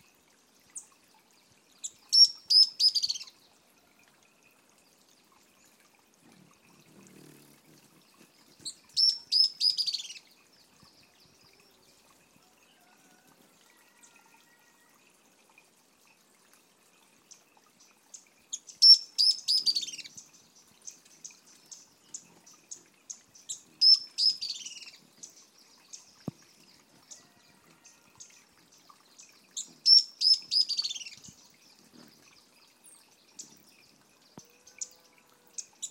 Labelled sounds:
Line-cheeked Spinetail (Cranioleuca antisiensis)
- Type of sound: song